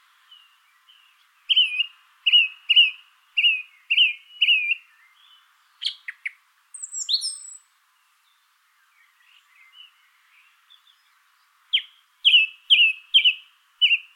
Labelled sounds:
Song Thrush (Turdus philomelos)
- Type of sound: song